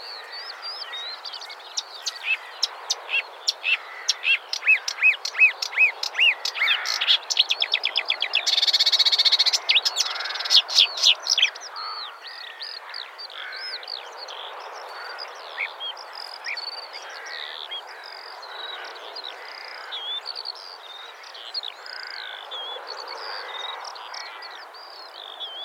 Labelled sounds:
Marsh Warbler (Acrocephalus palustris)
- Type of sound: song